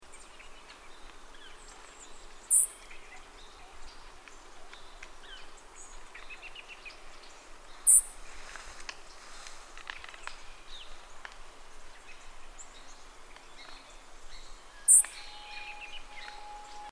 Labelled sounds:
Lincoln's Sparrow (Melospiza lincolnii)
- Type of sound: flight call
- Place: Rocky Point Bird Observatory, Metchosin, Vancouver Island, BC, Canada
- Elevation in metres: 5
- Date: 2012-09-24 08:04